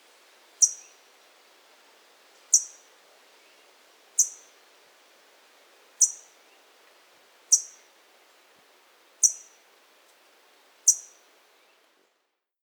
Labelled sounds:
Prothonotary Warbler (Protonotaria citrea)
- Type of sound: call
- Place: Ecoparque Los Besotes, Valledupar, Cesar, Colombia
- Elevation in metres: 900
- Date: 2018-12-08 07:00